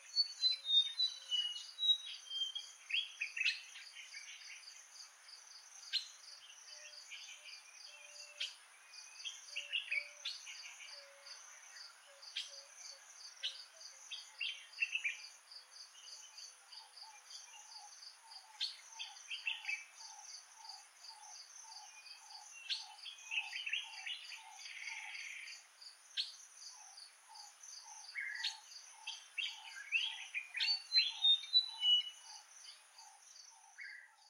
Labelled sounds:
Brown-throated Wattle-eye (Platysteira cyanea)
- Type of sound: song
- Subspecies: cyanea
- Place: Diembéring (dunes), Oussouye, Casamance, Senegal
- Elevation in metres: 5
- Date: 2016-10-14 07:00